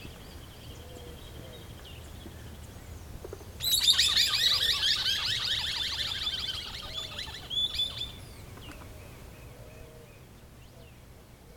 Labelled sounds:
Scimitar-billed Woodcreeper (Drymornis bridgesii)
- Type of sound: duet, song
- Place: Mina Clavero, Córdoba, Argentina
- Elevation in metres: 900
- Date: 2021-10-10 08:47